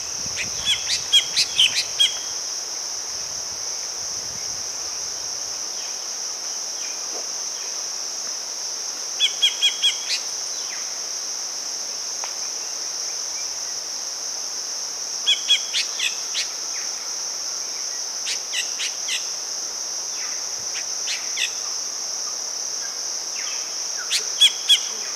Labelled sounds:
Square-tailed Bulbul (Hypsipetes ganeesa)
- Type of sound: song
- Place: Sinharaja, Sri Lanka
- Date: 2022-03-03 15:57